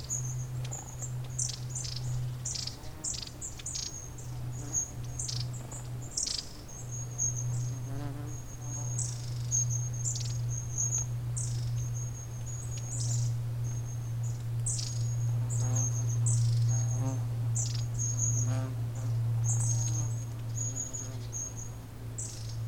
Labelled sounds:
Long-tailed Tit (Aegithalos caudatus)
- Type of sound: call